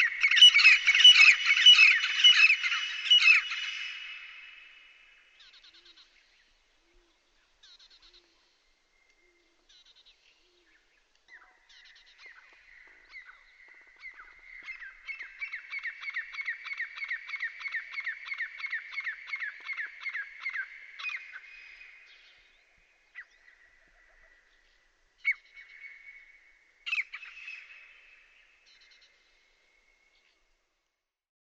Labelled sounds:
Grey Francolin (Ortygornis pondicerianus)
- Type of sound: song